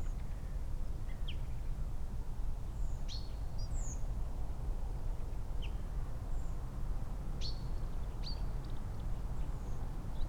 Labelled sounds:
Redwing (Turdus iliacus)